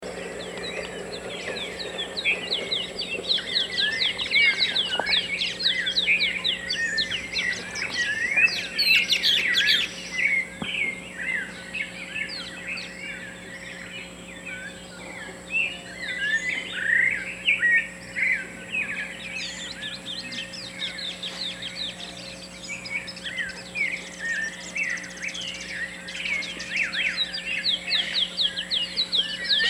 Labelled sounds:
Thick-billed Seed Finch (Sporophila funerea)
- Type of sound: song
- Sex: male
- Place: Los Chiles, Provincia de Alajuela, Costa Rica
- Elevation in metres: 50
- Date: 2019-07-18 07:00